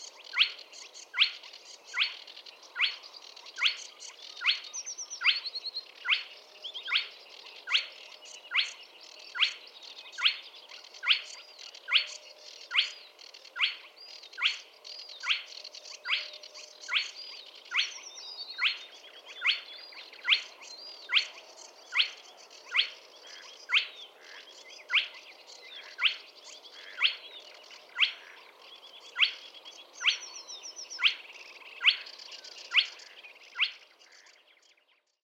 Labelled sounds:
Spotted Crake (Porzana porzana)